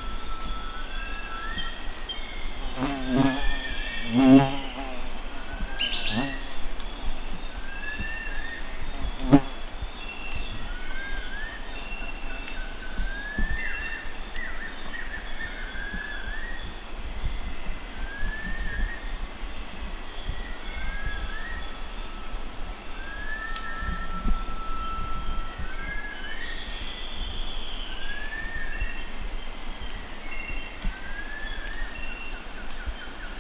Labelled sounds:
Rufous-tailed Flatbill (Ramphotrigon ruficauda)
- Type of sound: song